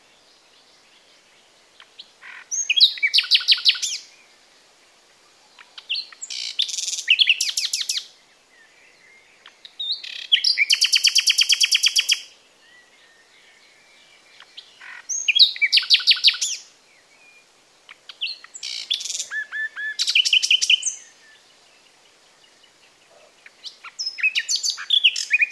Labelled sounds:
Common Nightingale (Luscinia megarhynchos)
- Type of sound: Song